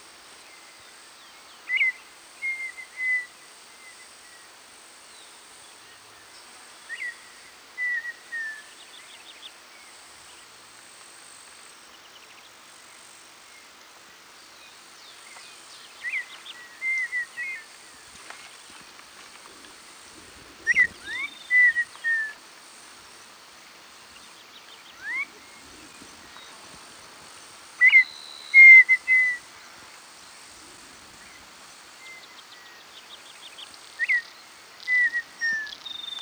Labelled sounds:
Red-winged Tinamou (Rhynchotus rufescens)